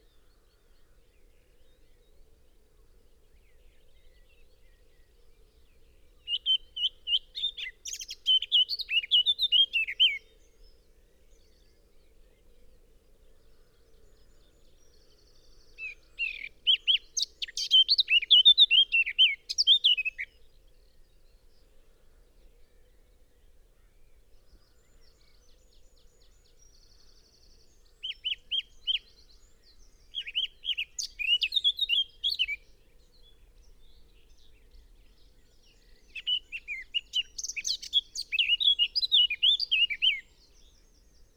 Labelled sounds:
Eurasian Blackcap (Sylvia atricapilla)
- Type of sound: song